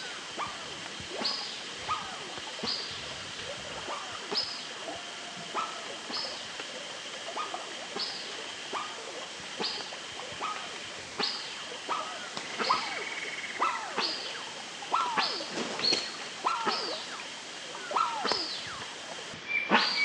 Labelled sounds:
Bare-faced Curassow (Crax fasciolata)